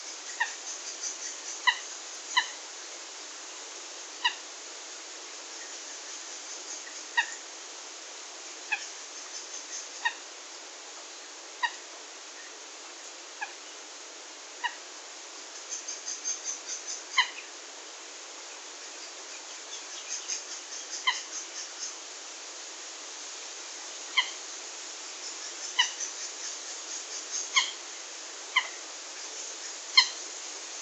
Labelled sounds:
Common Gallinule (Gallinula galeata)
- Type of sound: call
- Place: Finca San Juan, Mayabeque, Cuba
- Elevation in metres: 100
- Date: 2019-10-02 11:36